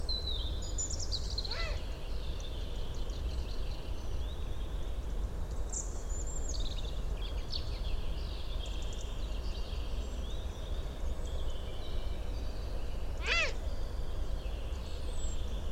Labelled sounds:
Eurasian Eagle-Owl (Bubo bubo)
- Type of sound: call
- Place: Les Pennes-Mirabeau, Bouches-du-Rhône, Provence-Alpes-Côte d'Azur, France
- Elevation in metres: 160
- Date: 2018-11-15 18:00